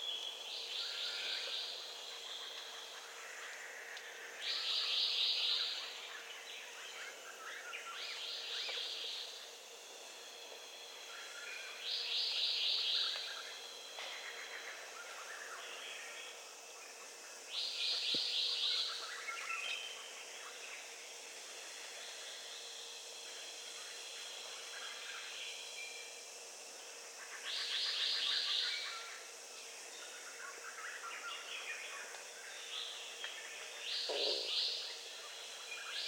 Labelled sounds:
Purple-headed Starling (Hylopsar purpureiceps)
- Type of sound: call